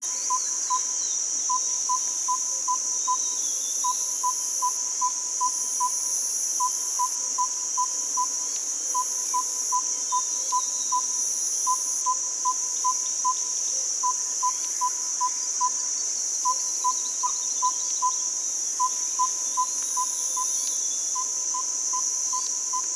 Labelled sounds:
Yellow-rumped Tinkerbird (Pogoniulus bilineatus)
- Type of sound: song
- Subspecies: jacksoni
- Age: adult
- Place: Near Kakamega Forest Station, Kakamega Forest, Kakamega County, Kenya
- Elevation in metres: 1600
- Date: 2024-02-17 10:39
- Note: Bird calling from low tree in grass clearing in rain forest, about 10 feet above the ground. Recording amplified and noise below 250 kHz removed using Audacity